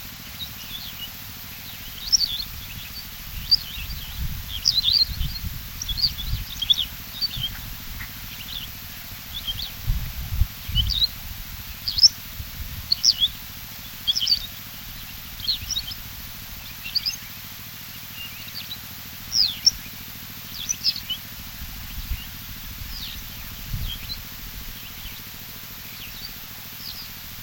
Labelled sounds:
Tibetan Lark (Melanocorypha maxima)
- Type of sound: song
- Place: Koko Nur, QingHai Lake, Qinghai province, China
- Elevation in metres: 3200
- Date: 2016-06-14 09:30